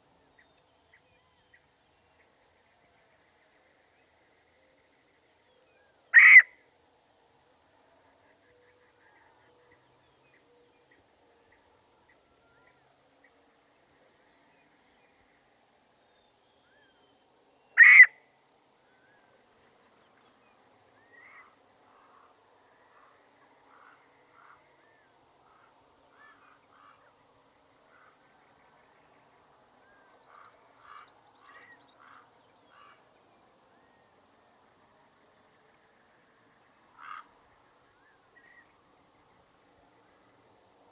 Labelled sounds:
Scaled Quail (Callipepla squamata)